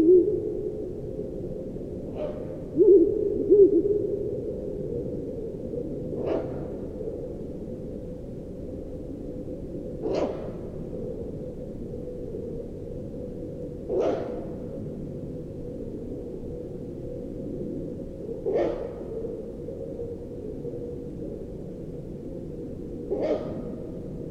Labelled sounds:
Ural Owl (Strix uralensis)